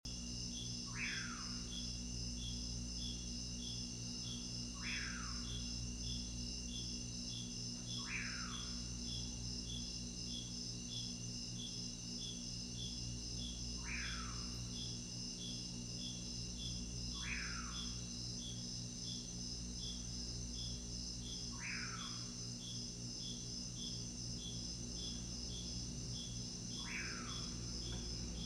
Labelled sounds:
Pauraque (Nyctidromus albicollis)
- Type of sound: song
- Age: adult
- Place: Crucecita, Santa María Huatulco, Oaxaca, Mexico
- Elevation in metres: 30
- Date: 2022-11-27 04:15